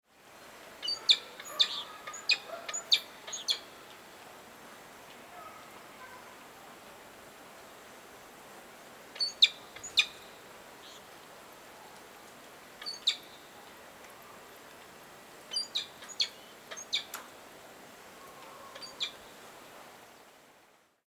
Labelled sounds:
Peregrine Falcon (Falco peregrinus)
- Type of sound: call
- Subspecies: tundrius
- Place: Mana, village, French Guiana
- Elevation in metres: 2
- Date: 2009-11-28
- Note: natural recording ; perched on a pylon